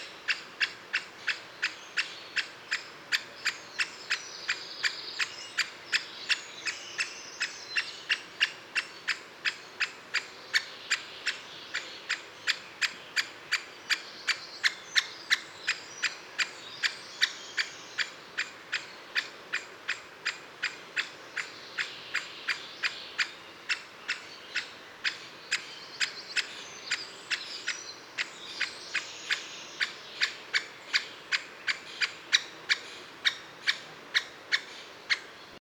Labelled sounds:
Great Spotted Woodpecker (Dendrocopos major)
- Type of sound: alarm call